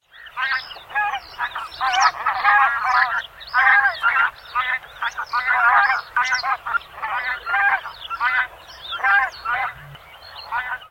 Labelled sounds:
Tundra Bean Goose (Anser serrirostris)
- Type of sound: flight call
- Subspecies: rossicus
- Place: Matsalu, Lihula Parish, Lääne County, Estonia
- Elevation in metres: 20
- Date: 2008-05-01 06:00